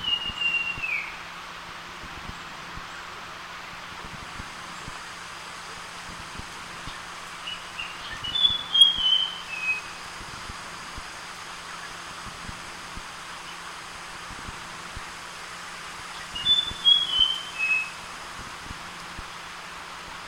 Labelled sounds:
Northern Fantail (Rhipidura rufiventris)